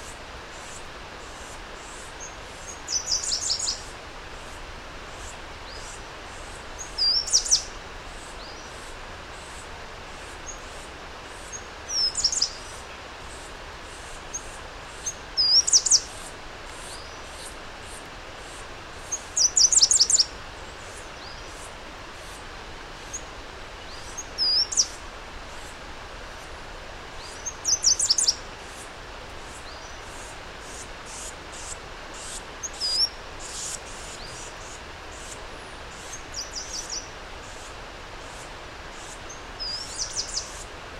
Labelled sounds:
Rufous-capped Brushfinch (Atlapetes pileatus)